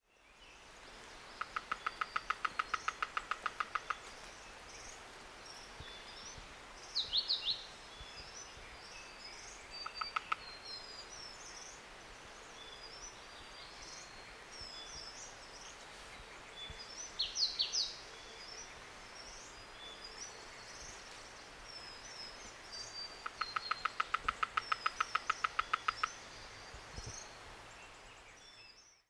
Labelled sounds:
Speckled Piculet (Picumnus innominatus)
- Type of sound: drumming
- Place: Longcangou, Ya'an, Sichuan, China
- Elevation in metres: 2400
- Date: 2015-05-23 15:30
- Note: Drumming. Seen close to track in low tree